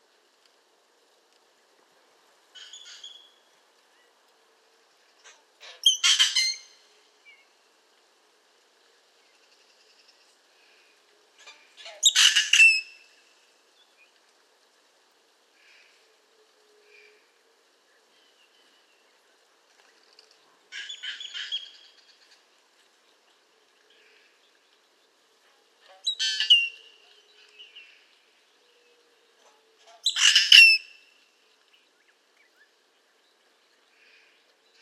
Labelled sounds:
Mexican Cacique (Cassiculus melanicterus)